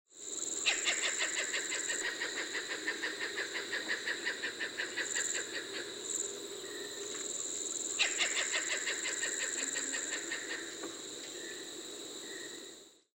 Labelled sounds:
Stork-billed Kingfisher (Pelargopsis capensis)
- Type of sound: call
- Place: Lower Kinabatangan River, Sabah, Borneo, Malaysia
- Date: 2017-02-13 10:00